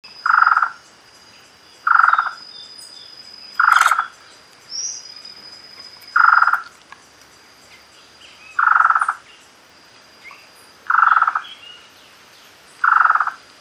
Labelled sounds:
Surucua Trogon (Trogon surrucura)
- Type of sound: song
- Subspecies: surrucura
- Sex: male
- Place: Nerópolis, Goiás-Fundação Paulo de Tarso, Brazil
- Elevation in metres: 850
- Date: 2018-04-26 8:53